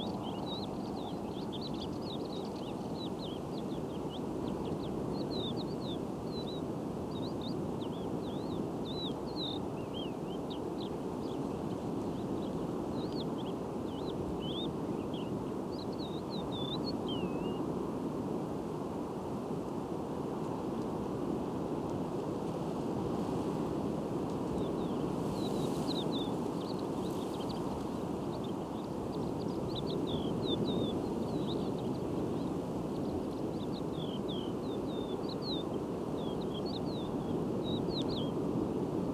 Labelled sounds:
Crested Lark (Galerida cristata)